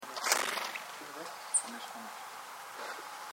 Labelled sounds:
Rock Bunting (Emberiza cia)
- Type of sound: call
- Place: Mt. Hermon, Israel
- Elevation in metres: 1600
- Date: 2013-11-15 09:30